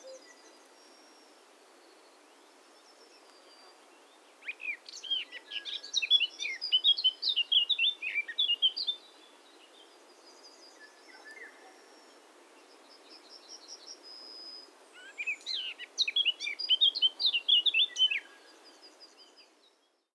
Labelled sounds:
Eurasian Blackcap (Sylvia atricapilla)
- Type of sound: song